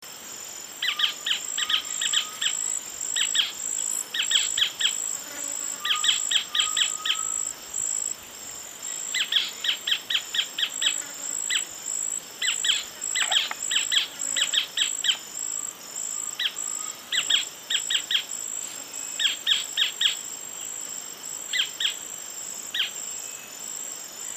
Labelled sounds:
Rusty-backed Antwren (Formicivora rufa)
- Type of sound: call
- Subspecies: rufa
- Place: Barão de Melgaço, Mato Grosso, Brazil
- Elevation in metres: 110
- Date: 2012-11-04 09:30